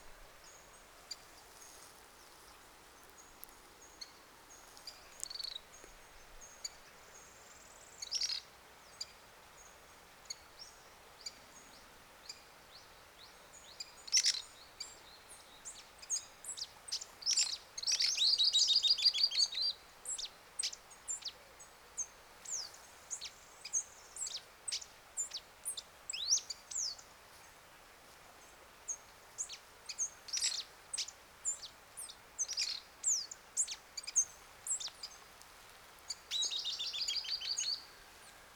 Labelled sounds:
Southern Beardless Tyrannulet (Camptostoma obsoletum)